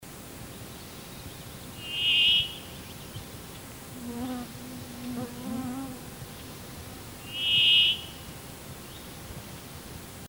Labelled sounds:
Brambling (Fringilla montifringilla)
- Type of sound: song
- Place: Hetta, Finland
- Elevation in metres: 300
- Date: 1982-07-10
- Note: Ref. tape B 547-557